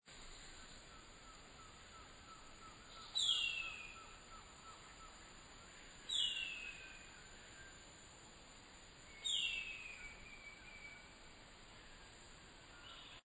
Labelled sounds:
Black-faced Hawk (Leucopternis melanops)
- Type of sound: call
- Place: ZF3 road, 80km north of Manaus, Brazil
- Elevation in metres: 120
- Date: 2011-06-30 06:00
- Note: Three following sharp calls. *3181-2